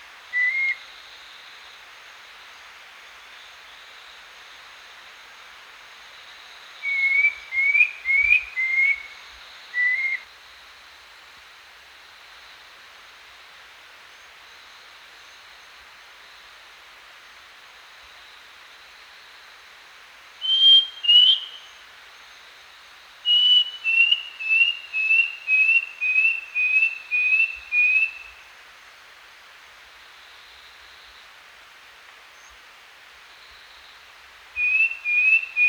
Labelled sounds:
Flutist Wren (Microcerculus ustulatus)
- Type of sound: song